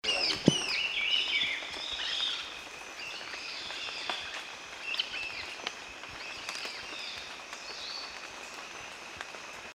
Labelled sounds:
White-bellied Parrot (Pionites leucogaster)
- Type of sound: flight call
- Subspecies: xanthomerius
- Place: Rio Chandless - Parque Estadual Chandless, Manoel Urbano - Acre, Brazil
- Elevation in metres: 180
- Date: 2019-05-07 07:00